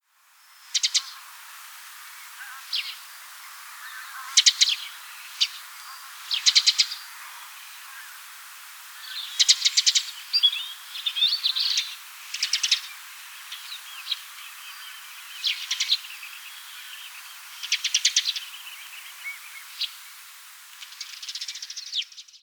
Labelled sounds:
Eurasian Tree Sparrow (Passer montanus)
- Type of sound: call, song
- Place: Eidsbotn, Levanger, Nord-Trøndelag, Norway
- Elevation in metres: 0
- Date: 2015-04-26 09:00